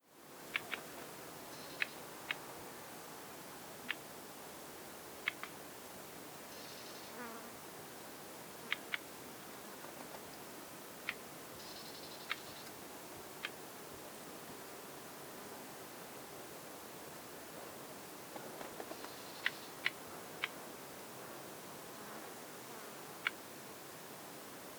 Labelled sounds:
Bluethroat (Luscinia svecica)
- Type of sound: call
- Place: Minab, Hormozgan Province, Iran
- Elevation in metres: 20
- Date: 2019-12-03 11:00